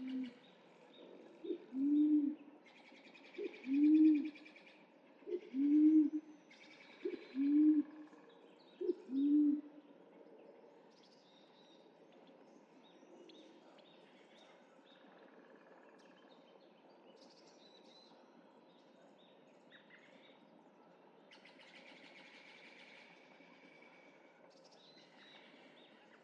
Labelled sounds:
Band-tailed Pigeon (Patagioenas fasciata)
- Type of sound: song